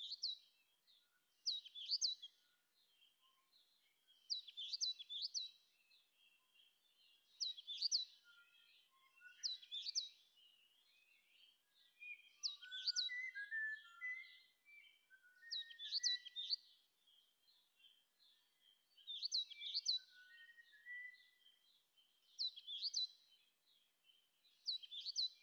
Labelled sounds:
Yellow-bellied Tit (Pardaliparus venustulus)
- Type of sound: song
- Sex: male
- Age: adult
- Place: Hang Zhou Shi, Zhe Jiang Sheng, China
- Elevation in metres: 1000
- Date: 2023-05-03 05:14